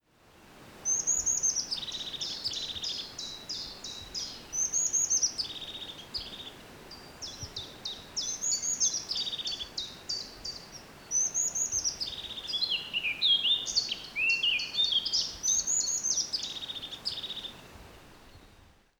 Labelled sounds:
European Crested Tit (Lophophanes cristatus)
- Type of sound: song
- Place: Lavigerie, Cantal, Auvergne-Rhône-Alpes, France
- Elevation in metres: 1400
- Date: 2017-05-24 10:00